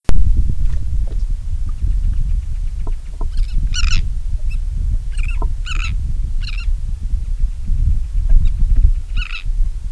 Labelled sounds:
Cabot's Tern (Thalasseus acuflavidus)
- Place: Brazil Baia de Guanabara, Magé, RJ, Brazil
- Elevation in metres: 0
- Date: 2009-05-03 09:39